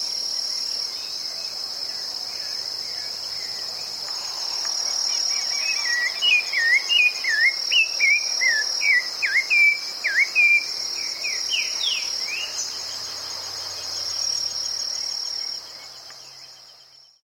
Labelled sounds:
Rufous-bellied Thrush (Turdus rufiventris)
- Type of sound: song